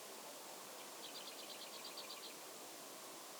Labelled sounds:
Lesser Whitethroat (Curruca curruca)
- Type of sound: call, nocturnal flight call, song
- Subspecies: curruca
- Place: Knott End-on-Sea, Fylde, Lancashire, England, United Kingdom
- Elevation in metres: 0
- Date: 2020-05-07 00:43